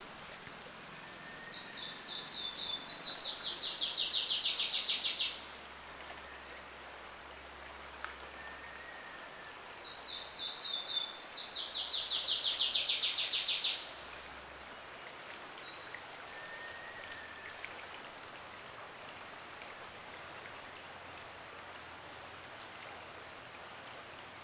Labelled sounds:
Buff-rumped Warbler (Myiothlypis fulvicauda)
- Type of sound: song
- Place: Reserva Natural Cañon del Río Claro “ El Refugio”, Antioquia, Colombia
- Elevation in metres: 350
- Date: 2012-09-08 08:45